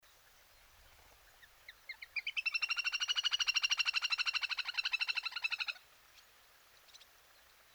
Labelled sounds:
Little Grebe (Tachybaptus ruficollis)
- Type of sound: song
- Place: Alto Guadalquivir (near Villafranca de Córdoba), Córdoba, Andalucía, Spain
- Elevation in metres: 170
- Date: 2018-03-22